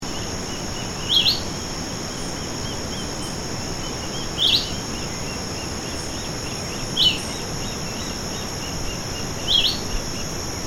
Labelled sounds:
Chivi Vireo (Vireo chivi)
- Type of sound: song
- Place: Sabanalarga, Antioquia, Colombia
- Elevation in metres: 750
- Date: 2017-06-17 15:30
- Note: another cut of the same male as XC405860 but at afternoon. Recording distance was aprox 8 meters